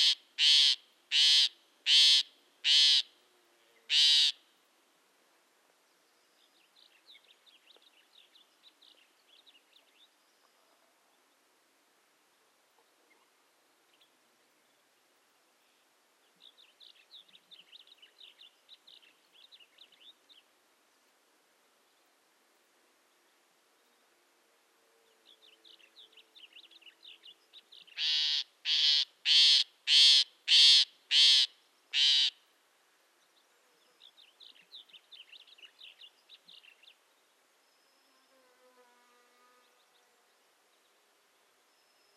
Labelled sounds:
Loggerhead Shrike (Lanius ludovicianus)